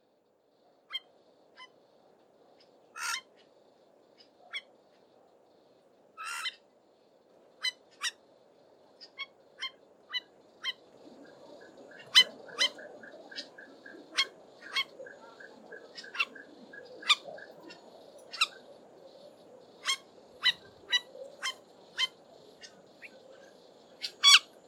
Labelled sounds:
Fork-tailed Drongo (Dicrurus adsimilis)
- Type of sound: song
- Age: adult
- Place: Makana Local Municipality (near Makhanda), Western District, Eastern Cape, South Africa
- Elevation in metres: 600
- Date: 2021-07-20 08:00
- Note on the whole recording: Bird seen making the barking type call from the top of a small tree in the early morning in mid winter